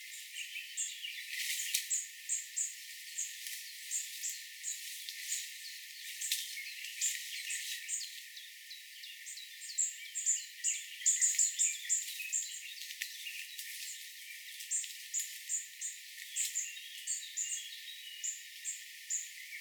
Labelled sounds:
Hawfinch (Coccothraustes coccothraustes)
- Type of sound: call